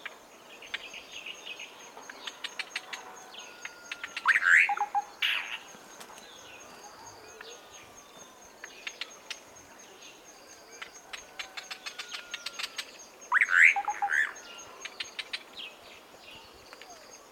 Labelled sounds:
Slate-colored Boubou (Laniarius funebris)